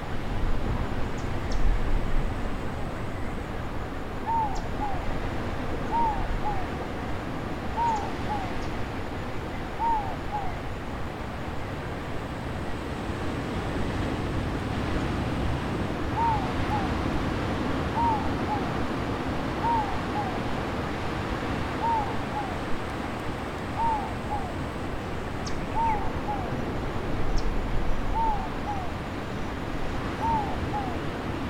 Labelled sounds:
Inca Dove (Columbina inca)
- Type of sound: song